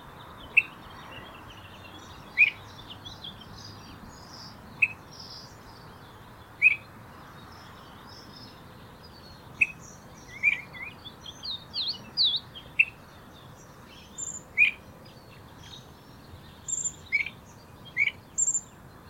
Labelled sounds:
Ash-throated Flycatcher (Myiarchus cinerascens)
- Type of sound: call